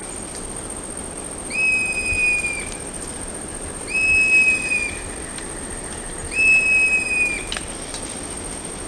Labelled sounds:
Cinereous Mourner (Laniocera hypopyrra)
- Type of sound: call
- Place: Noel Kempff Mercado National Park, El Ecanto, Bolivia
- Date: 2002-11-27 17:25
- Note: Distance to mike: 30 m. series of three calls. Habitat: Evergreen lowland forest, Terra firme forest. Ref: NKM12A361